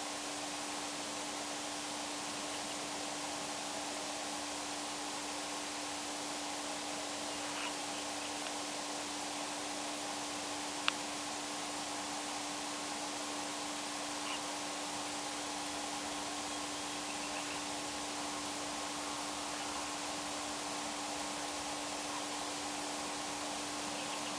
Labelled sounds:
Purple Heron (Ardea purpurea)